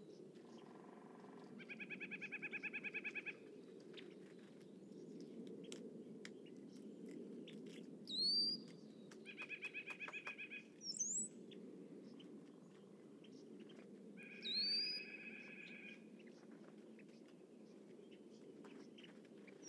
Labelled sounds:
White-breasted Nuthatch (Sitta carolinensis)